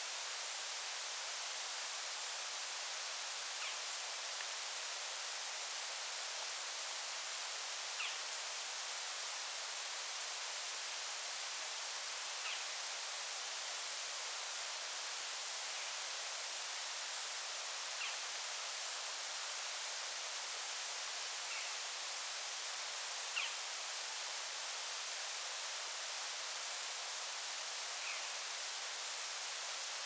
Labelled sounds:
Australian Owlet-nightjar (Aegotheles cristatus)
- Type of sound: call